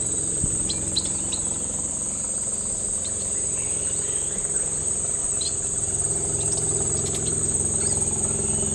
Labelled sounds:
Dusky Munia (Lonchura fuscans)
- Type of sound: call
- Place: Pandih Batu, Kabupaten Pulang Pisau, Kalimantan Tengah, Indonesia
- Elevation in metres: 10
- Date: 2015-04-13 15:30